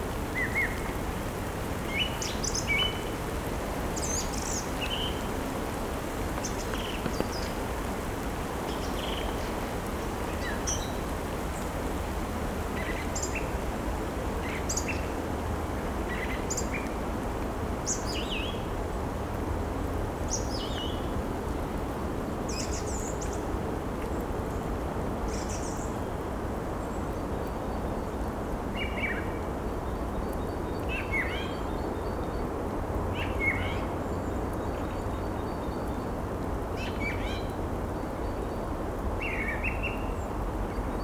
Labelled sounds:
Song Thrush (Turdus philomelos)